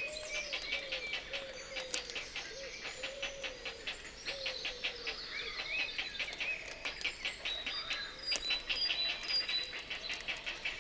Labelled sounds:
Grey Heron (Ardea cinerea)